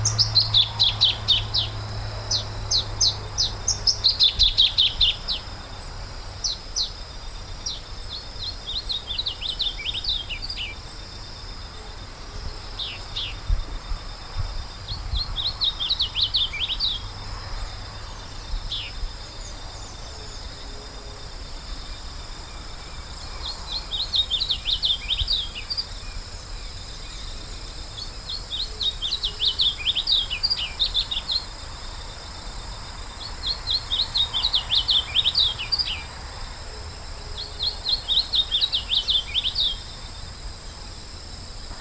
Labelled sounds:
Southern Yellowthroat (Geothlypis velata)
- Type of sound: song